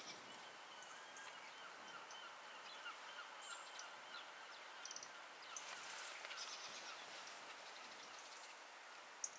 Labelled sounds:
Red-breasted Flycatcher (Ficedula parva)
- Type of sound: call, rattle, tek
- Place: Île-de-Sein, Finistère, Bretagne, France
- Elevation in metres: 0
- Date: 2020-10-31 09:00